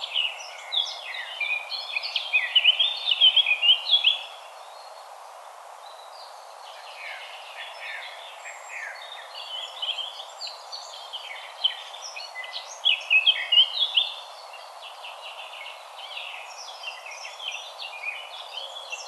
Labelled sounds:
Eurasian Blackcap (Sylvia atricapilla)
- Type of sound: song